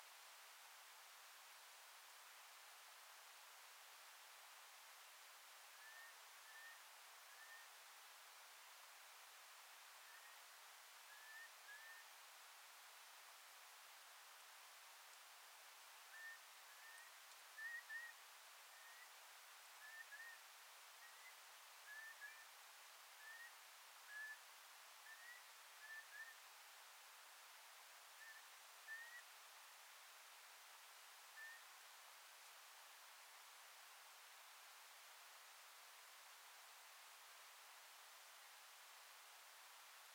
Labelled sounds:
Eurasian Curlew (Numenius arquata)
- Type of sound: nocturnal flight call
- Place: North Norfolk District (near Northrepps), Norfolk, England, United Kingdom
- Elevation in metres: 50
- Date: 2020-04-27 01:30
- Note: at least 2 birds